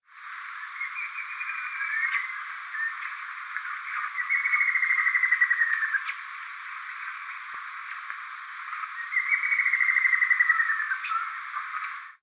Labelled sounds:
Ash-throated Antwren (Herpsilochmus parkeri)
- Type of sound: song
- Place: Abra Patricia road, San Martín, Peru
- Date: 2008-01-04 08:50
- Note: ID certainty 100%. (Archiv. tape 526 side A track 12 seq. A)